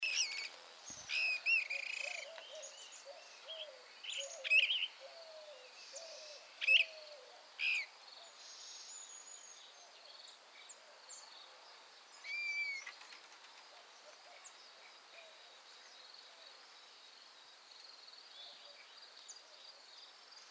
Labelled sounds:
Dusky-capped Flycatcher (Myiarchus tuberculifer)
- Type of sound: call, interaction calls
- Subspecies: olivascens
- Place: Portal, Arizona, United States
- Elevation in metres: 1400
- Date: 2012-06-22 06:37